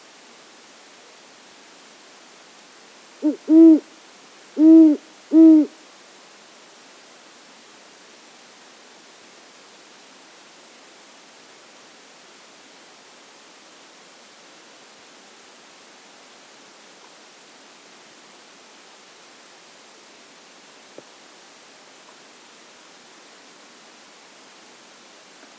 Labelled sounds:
Great Horned Owl (Bubo virginianus)
- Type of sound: song
- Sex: male
- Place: Glendora Ridge Motorway, San Gabriel Mountains, Los Angeles County, California, United States
- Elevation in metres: 750
- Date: 2020-04-18 19:57
- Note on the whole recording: Spontaneous hoots recorded at a range of roughly 20-30 meters. Equipment: Sony PCM-M10 and a Sennheiser ME67